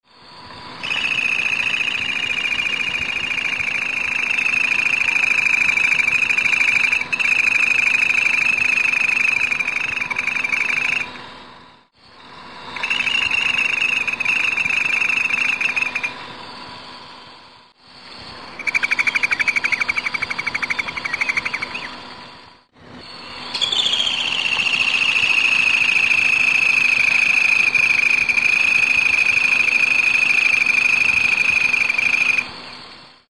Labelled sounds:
Russet-crowned Crake (Rufirallus viridis)
- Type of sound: song
- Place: Araguari-MG, Brazil
- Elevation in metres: 600
- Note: Responses to playback, 4 examples, interval between any 2 songs not actual